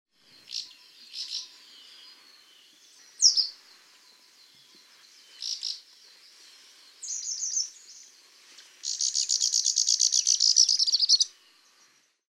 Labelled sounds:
Rufous-vented Yuhina (Yuhina occipitalis)
- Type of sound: call
- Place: Upper Mandala road, Arrunachal Pradesh, India
- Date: 2018-04-05 06:45